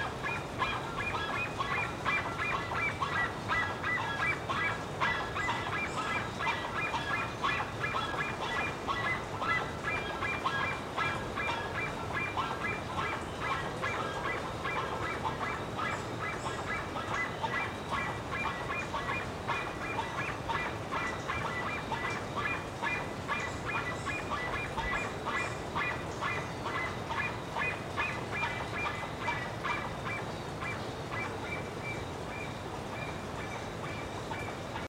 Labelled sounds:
Cauca Guan (Penelope perspicax)
- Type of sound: alarm call